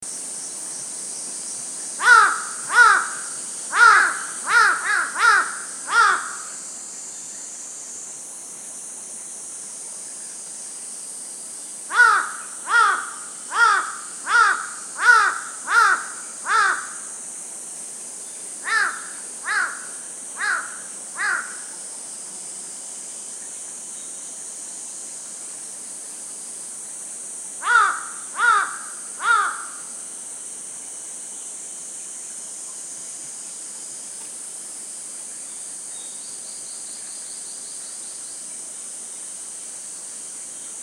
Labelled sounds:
Large-billed Crow (Corvus macrorhynchos)
- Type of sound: call
- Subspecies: connectens
- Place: Oku area, Kunigami, Okinawa Prefecture, Japan
- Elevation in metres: 190
- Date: 2013-06-14 08:58